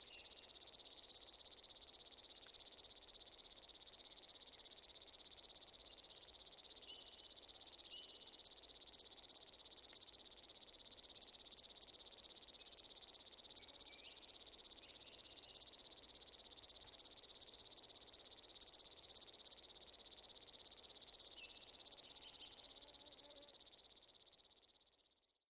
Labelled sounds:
River Warbler (Locustella fluviatilis)
- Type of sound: song